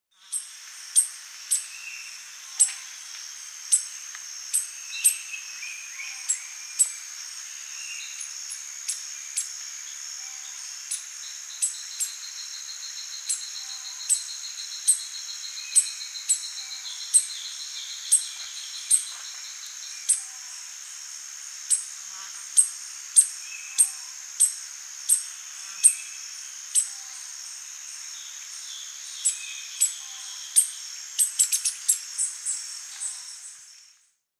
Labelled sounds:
Green-and-gold Tanager (Tangara schrankii)
- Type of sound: call